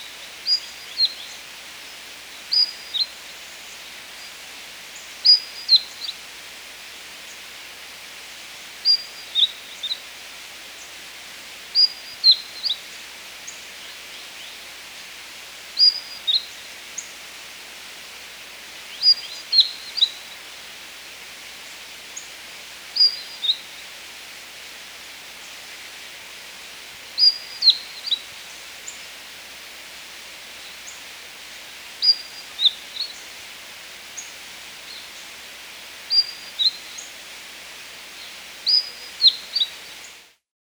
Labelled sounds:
Rufous-gorgeted Flycatcher (Ficedula strophiata)